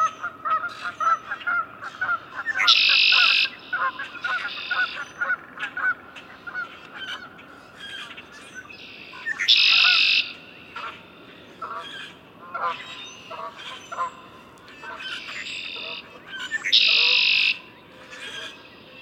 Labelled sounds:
Red-winged Blackbird (Agelaius phoeniceus)
- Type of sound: call